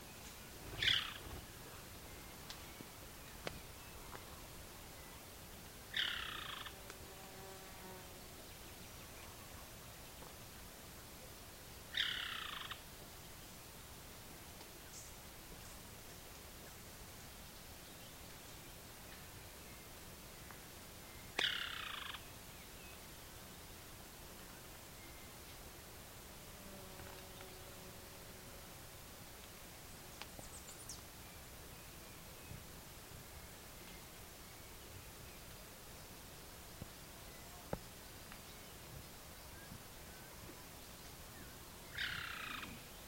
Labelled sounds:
Masked Trogon (Trogon personatus)
- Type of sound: rattle
- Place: Soatá, Alto Onzaga, Santander, Colombia
- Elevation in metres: 2500
- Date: 2005-10-03 6:16